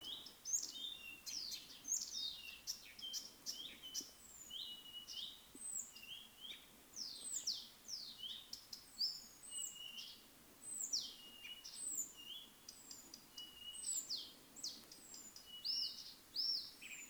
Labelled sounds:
Blyth's Reed Warbler (Acrocephalus dumetorum)
- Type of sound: song
- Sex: male
- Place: Neretas pagasts, Nereta Municipality, Latvia
- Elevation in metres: 100
- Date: 2017-07-06 00:47
- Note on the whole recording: Two males sing synchronously